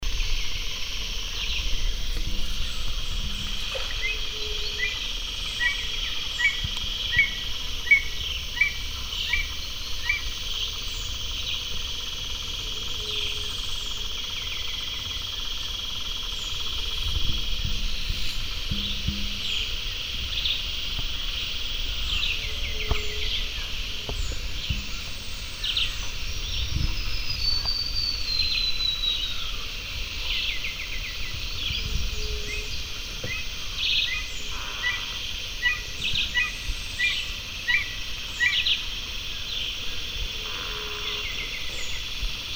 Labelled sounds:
Black-and-white Hawk-Eagle (Spizaetus melanoleucus)
- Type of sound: song
- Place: Riacho Pilagá (al este de Mojón de Fierro), Formosa, Argentina
- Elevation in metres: 70
- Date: 2014-02-06 09:00
- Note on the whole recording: BLL407-43. López-Lanús y Mencia (2017) Diversidad, abundancia y estado de conservación de las aves de los riachos Monte Lindo y Pilagá en el este de la provincia de Formosa, Argentina. Nótulas Faunísticas. Segunda Serie